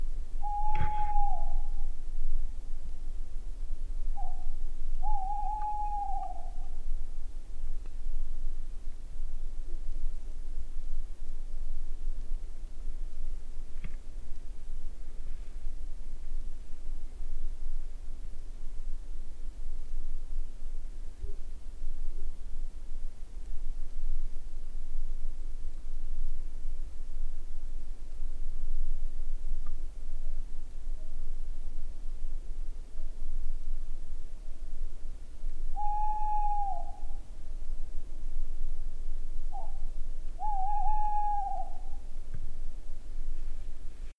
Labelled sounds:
Tawny Owl (Strix aluco)
- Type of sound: song
- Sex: male
- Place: Gmina Szczawnica (near Szczawnica), nowotarski, małopolskie, Poland
- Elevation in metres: 850
- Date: 2018-03-21 04:30